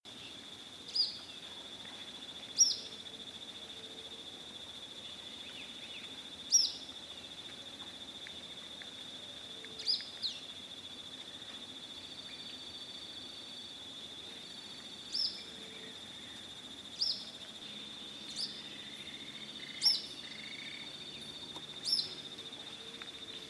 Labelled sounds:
Grey Elaenia (Myiopagis caniceps)
- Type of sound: call
- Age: adult
- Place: Caturaí-Goiás Rio dos peixes, Brazil
- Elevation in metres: 700
- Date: 2023-05-09 6:26
- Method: in the hand